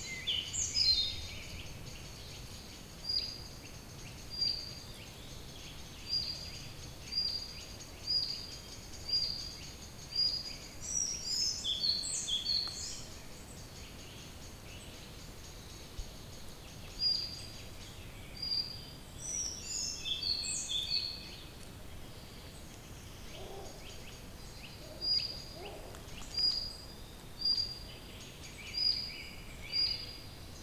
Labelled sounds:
Collared Flycatcher (Ficedula albicollis)
- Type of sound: song